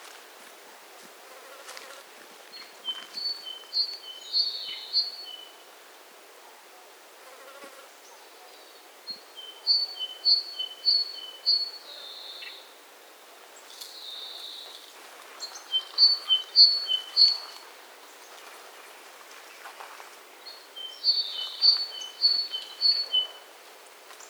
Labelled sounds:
Forest Wagtail (Dendronanthus indicus)
- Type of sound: song